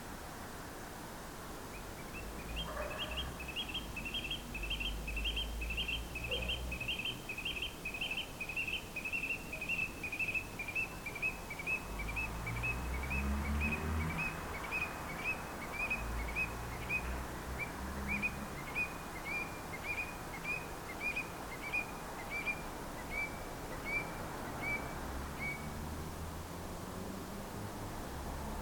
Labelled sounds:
Eurasian Stone-curlew (Burhinus oedicnemus)
- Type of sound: nocturnal flight call
- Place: Arrondissement de Chinon (near Savigné-sur-Lathan), Indre-et-Loire, Centre-Val de Loire, France
- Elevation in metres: 90
- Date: 2023-02-19 20:16